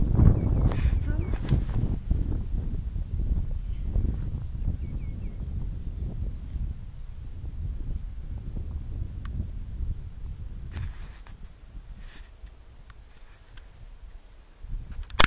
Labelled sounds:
Common Greenshank (Tringa nebularia)
- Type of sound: flight call
- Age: adult
- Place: Gmina Zator (near Rozkochów), Powiat oświęcimski, Małopolskie, Poland
- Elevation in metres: 220
- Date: 2021-04-25 12:14